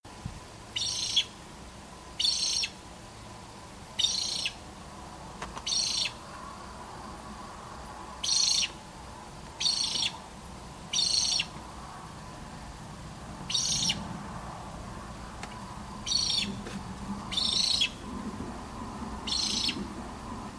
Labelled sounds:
African Sacred Ibis (Threskiornis aethiopicus)
- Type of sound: begging call
- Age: juvenile
- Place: Grahamstown, Western District, Eastern Cape, South Africa
- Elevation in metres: 750
- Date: 2016-02-15 17:30
- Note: A half grown chick seen and heard begging to be fed from a nest high up in a Eucalyptus tree in the late afternoon